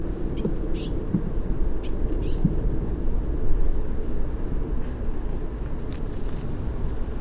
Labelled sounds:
Eurasian Blue Tit (Cyanistes caeruleus)
- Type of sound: call
- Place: F44 - LA-CHAPELLE-SUR-ERDRE, center, France
- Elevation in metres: 30
- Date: 2016-01-06 14:00